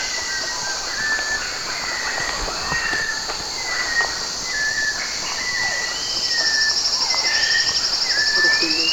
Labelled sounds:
White-necked Thrush (Turdus albicollis)
- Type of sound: Song
- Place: Ecuador Sacha Lodge, Rio Napo, Orellana, Ecuador
- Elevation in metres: 250
- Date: 1998-03-04